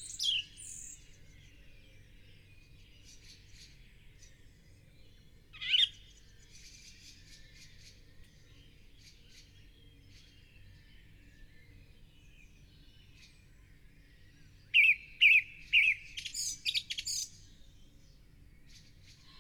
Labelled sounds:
Song Thrush (Turdus philomelos)
- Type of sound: song